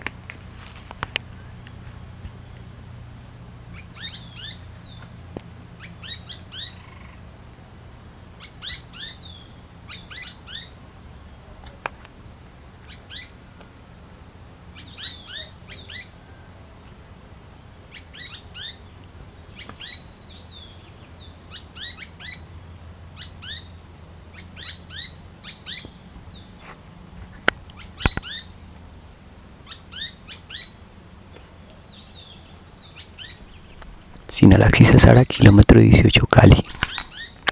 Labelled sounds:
Azara's Spinetail (Synallaxis azarae)
- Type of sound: call